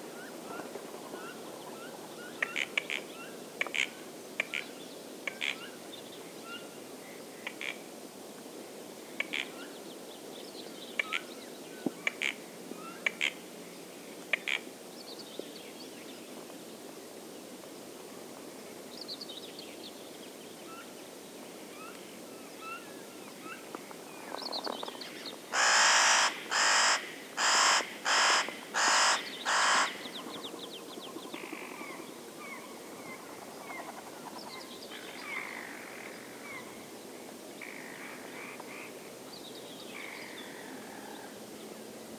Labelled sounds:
Spotted Nutcracker (Nucifraga caryocatactes)
- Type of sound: call